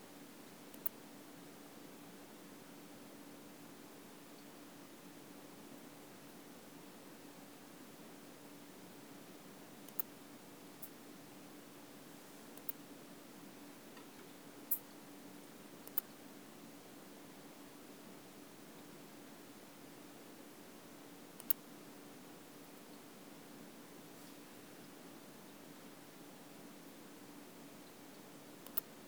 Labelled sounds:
Elimaea subcarinata
- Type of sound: calling song